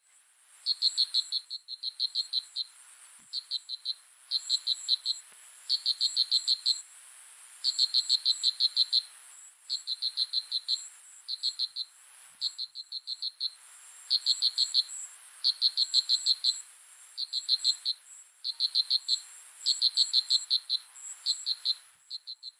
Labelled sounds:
Plain Prinia (Prinia inornata)
- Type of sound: alarm call
- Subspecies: herberti
- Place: That Luang lake & fields, Vientiane Prefecture, Laos
- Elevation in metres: 160
- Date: 2020-07-07 07:30
- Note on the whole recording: Presumed pair, one bird vocalising from top of bush, assumed to be alarm call